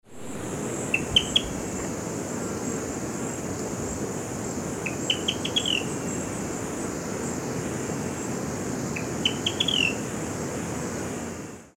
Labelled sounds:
Pearly-vented Tody-Tyrant (Hemitriccus margaritaceiventer)
- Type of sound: call, song
- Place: Jujuy: 1 km N PN Calilegua: Bananal, Argentina
- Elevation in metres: 600
- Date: 2000-02-22 16:15
- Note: Tape ref. (A 422-435)